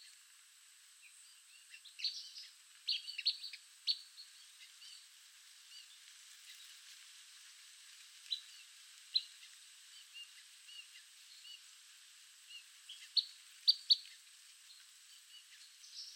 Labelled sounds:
Northern Tufted Flycatcher (Mitrephanes phaeocercus)
- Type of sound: call